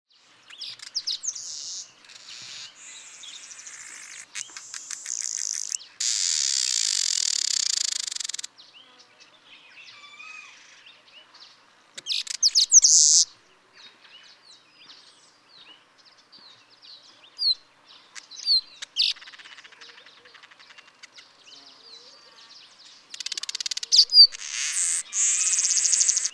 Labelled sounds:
Southern Masked Weaver (Ploceus velatus)
- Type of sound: song
- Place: Namibgrens guest farm, Namibia
- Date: 2016-11-06 9:00